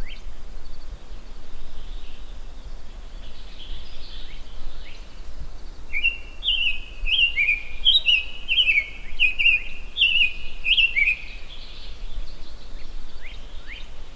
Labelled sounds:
Summer Tanager (Piranga rubra)
- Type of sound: song